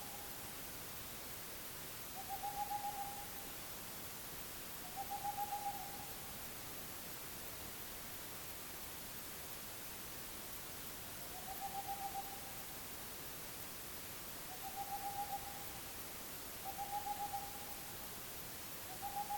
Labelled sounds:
Boreal Owl (Aegolius funereus)
- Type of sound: song